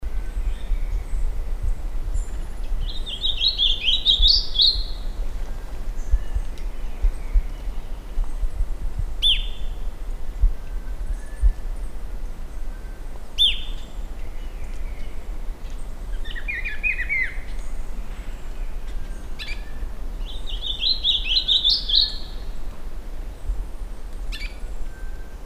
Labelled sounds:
Brown-capped Vireo (Vireo leucophrys)
- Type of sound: song
- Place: R. N. Rio Blanco, Caldas, Colombia
- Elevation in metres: 2450
- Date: 2007-05-28 09:07